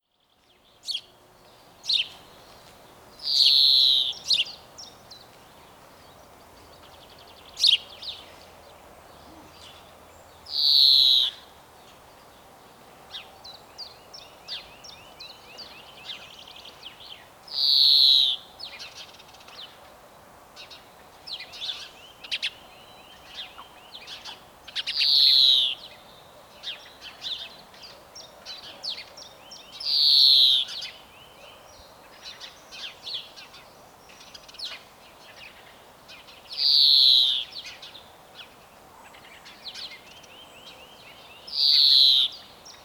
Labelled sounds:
European Greenfinch (Chloris chloris)
- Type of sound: song
- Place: Park Północny (near Tychy), Tychy, śląskie, Poland
- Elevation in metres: 260
- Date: 2019-03-27 11:00
- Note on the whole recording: City park, high pass filter 1000 Hz, ZOOM H1n